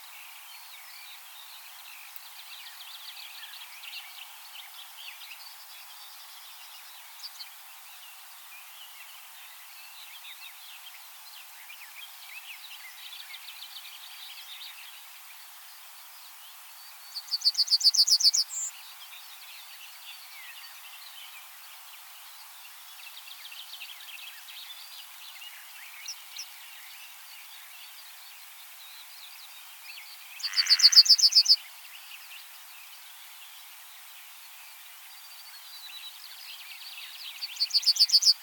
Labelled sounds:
Yellowhammer (Emberiza citrinella)